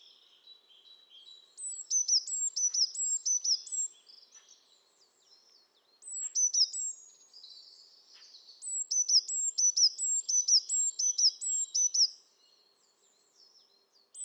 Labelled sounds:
Eurasian Blue Tit (Cyanistes caeruleus)
- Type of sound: song